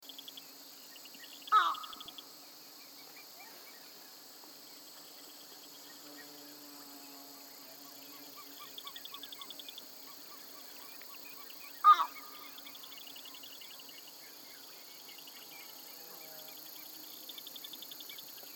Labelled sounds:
Eurasian Bittern (Botaurus stellaris)
- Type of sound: flight call
- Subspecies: capensis
- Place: Kalwelwa (delta), Northwestern Province, Zambia
- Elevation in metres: 1400
- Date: 2021-12-11 19:00